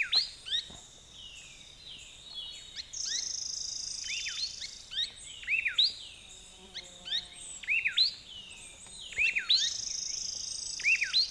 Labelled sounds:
Grey-breasted Wood Wren (Henicorhina leucophrys)